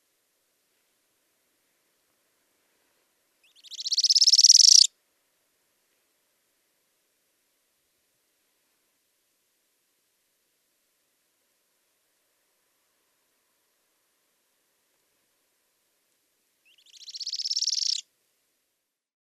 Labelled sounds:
Streak-backed Canastero (Asthenes wyatti)
- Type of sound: song